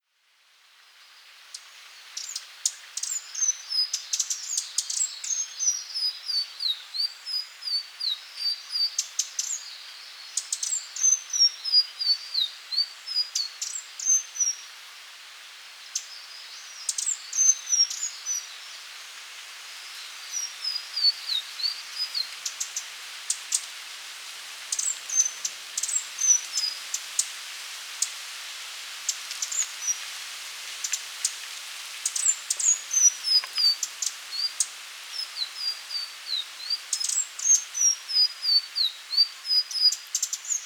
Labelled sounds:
Indigo Flycatcher (Eumyias indigo)
- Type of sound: call, song
- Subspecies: cerviniventris
- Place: Mount Kinabalu power station, Sabah, Borneo, Malaysia
- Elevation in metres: 1900
- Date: 2017-12-30 06:47
- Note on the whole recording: a pair along roadside vocalising non-stop for at least five minutes